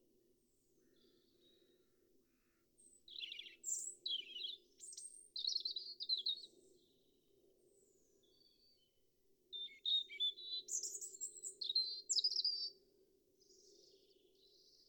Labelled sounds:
European Robin (Erithacus rubecula)
- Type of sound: song